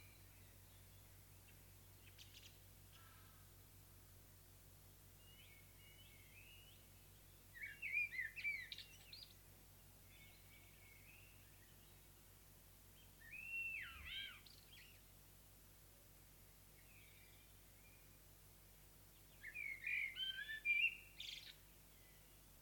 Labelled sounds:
Common Blackbird (Turdus merula)
- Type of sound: dawn song